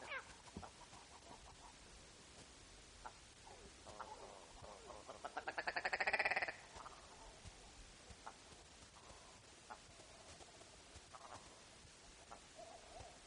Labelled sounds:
Willow Ptarmigan (Lagopus lagopus)
- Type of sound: call